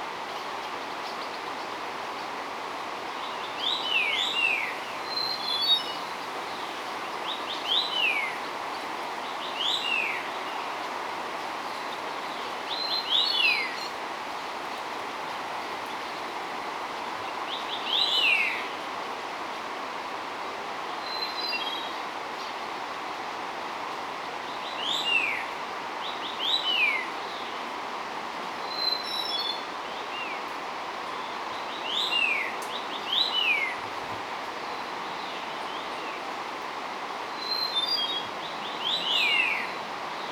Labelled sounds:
White-eared Sibia (Heterophasia auricularis)
- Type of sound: song